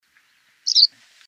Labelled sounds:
Mountain Pipit (Anthus hoeschi)
- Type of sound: song?
- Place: Sani Pass road, Lesotho
- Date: 2014-10-28 13:00